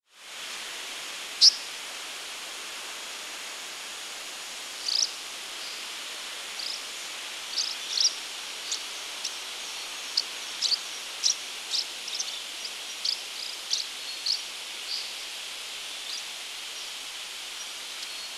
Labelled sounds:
Pale-footed Swallow (Orochelidon flavipes)
- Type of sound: call
- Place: El Morro - Aricagua road, Merida, Venezuela
- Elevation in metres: 1000
- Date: 2000-07-30 17:00
- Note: ID certainty 100%. (Archiv. tape 114 side A track 36 seq. A)